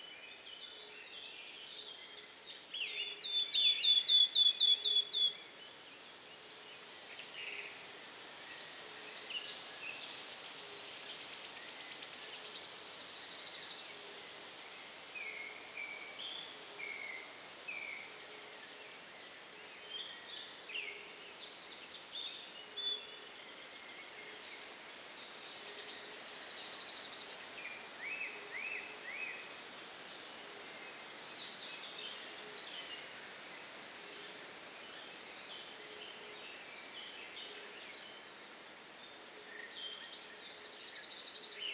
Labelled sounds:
Wood Warbler (Phylloscopus sibilatrix)
- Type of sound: song